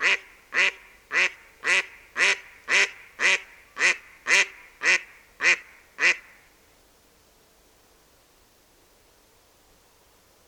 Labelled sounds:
Mallard (Anas platyrhynchos)
- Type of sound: call